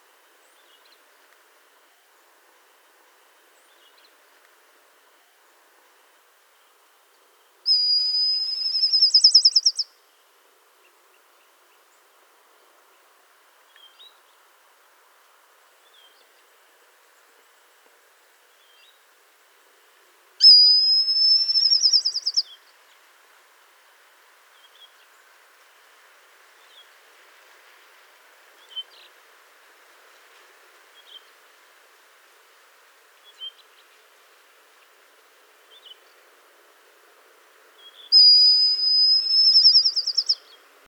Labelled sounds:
White-rumped Hawk (Parabuteo leucorrhous)
- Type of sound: call